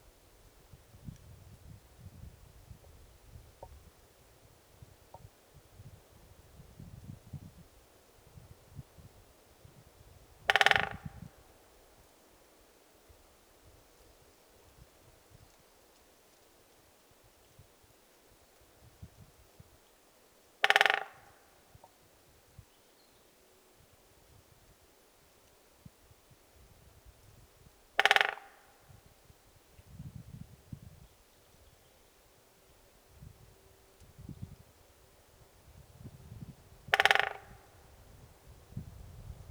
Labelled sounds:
Great Spotted Woodpecker (Dendrocopos major)
- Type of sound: drumming